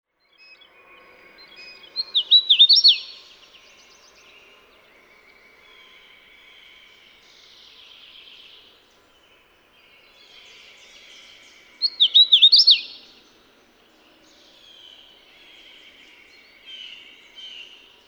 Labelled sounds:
Hooded Warbler (Setophaga citrina)
- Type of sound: song
- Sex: male
- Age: adult
- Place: Elsen's Hill, DuPage County, Illinois, United States
- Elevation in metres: 240
- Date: 2020-05-20 07:00